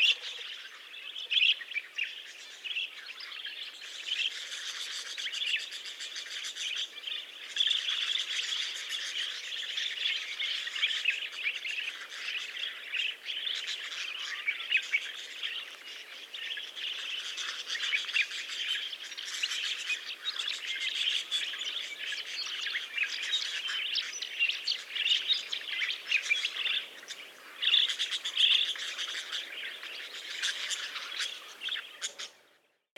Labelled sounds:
Budgerigar (Melopsittacus undulatus)
- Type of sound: call